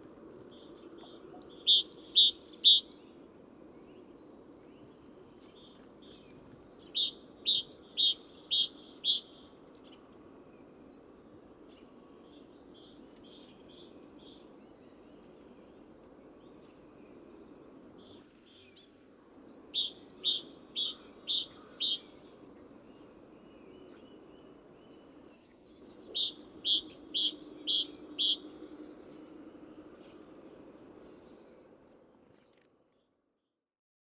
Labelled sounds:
Great Tit (Parus major)
- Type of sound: song